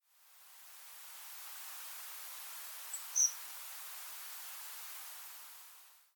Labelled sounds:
Great Tit (Parus major)
- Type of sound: flight call
- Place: Arnhem, Arnhem, Gelderland, Netherlands
- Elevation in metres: 10
- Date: 2017-09-27 02:08
- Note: during the night